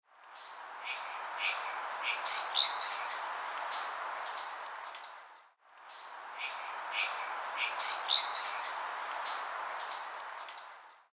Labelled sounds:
Hooded Mountain Tanager (Buthraupis montana)
- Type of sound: call
- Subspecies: cucullata
- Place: Esmeraldas: Cayapachupa, Cordillera de Toisán, Cotacachi-Cayapas Ecological Reserve, Ecuador
- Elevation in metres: 3100